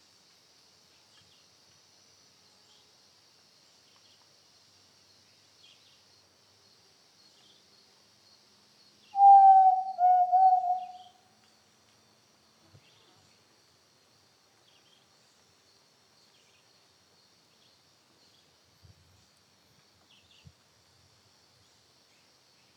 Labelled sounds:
Yellow-legged Tinamou (Crypturellus noctivagus)
- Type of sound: song